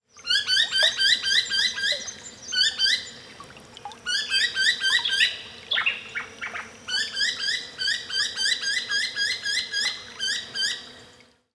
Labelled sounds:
Noisy Miner (Manorina melanocephala)
- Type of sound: call
- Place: Goulburn River National Park, New South Wales, Australia
- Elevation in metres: 260
- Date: 2016-07-19 16:30